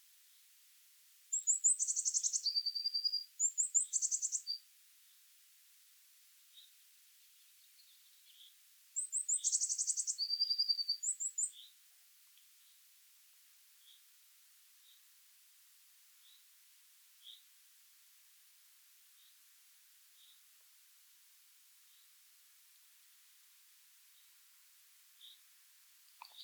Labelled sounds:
Eurasian Blue Tit (Cyanistes caeruleus)
- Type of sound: song